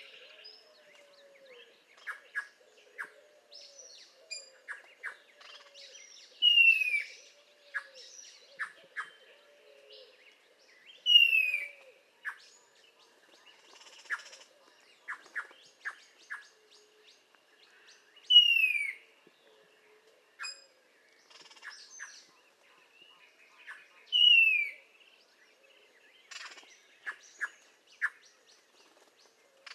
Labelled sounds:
Rufous-backed Thrush (Turdus rufopalliatus)
- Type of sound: alarm call